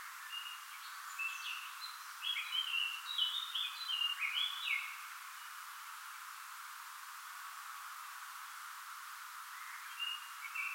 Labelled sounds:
Eurasian Blackcap (Sylvia atricapilla)
- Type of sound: song